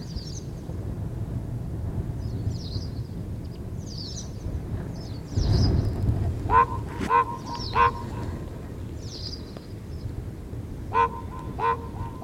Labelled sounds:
Northern Raven (Corvus corax)